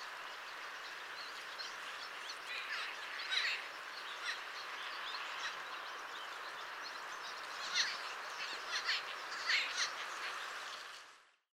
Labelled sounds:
Hartlaub's Babbler (Turdoides hartlaubii)
- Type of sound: call